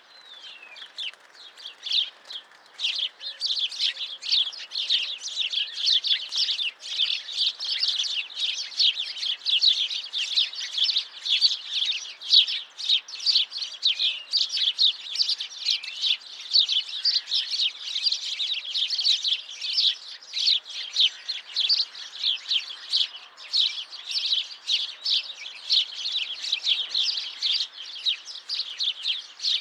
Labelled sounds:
Italian Sparrow (Passer italiae)